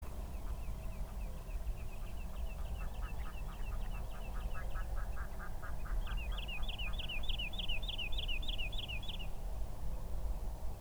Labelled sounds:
Red-throated Loon (Gavia stellata)
- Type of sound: flight call
- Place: Purovsky District, Yamalo-Nenets Autonomous Okrug, Russian Federation
- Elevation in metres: 110
- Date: 2018-06-09 21:30